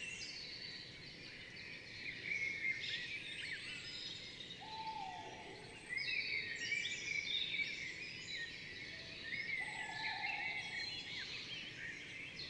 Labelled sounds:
Common Blackbird (Turdus merula)
- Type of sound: song